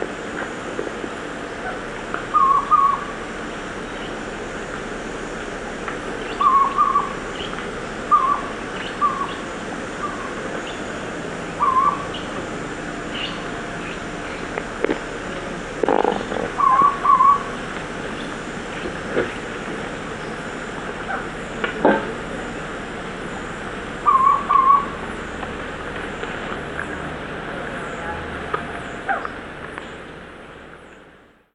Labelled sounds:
Purple-throated Fruitcrow (Querula purpurata)